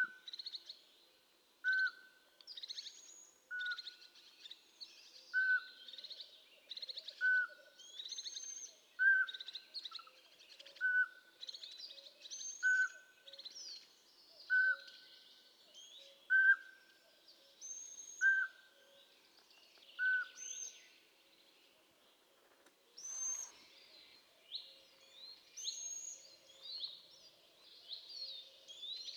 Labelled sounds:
Eurasian Pygmy Owl (Glaucidium passerinum)